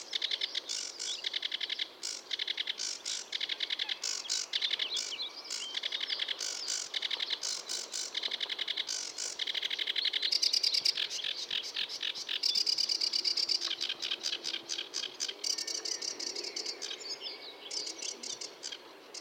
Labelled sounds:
Sedge Warbler (Acrocephalus schoenobaenus)
- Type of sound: song